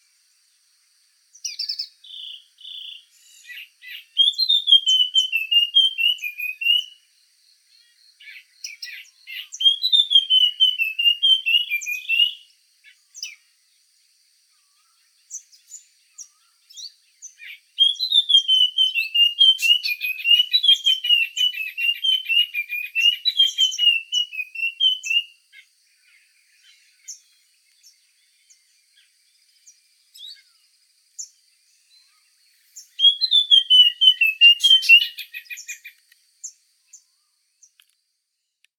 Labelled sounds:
Puff-throated Babbler (Pellorneum ruficeps)
- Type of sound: song